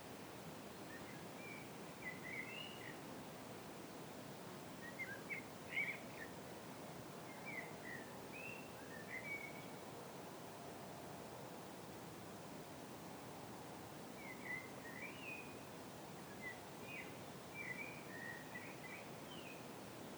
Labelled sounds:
Common Blackbird (Turdus merula)
- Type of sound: song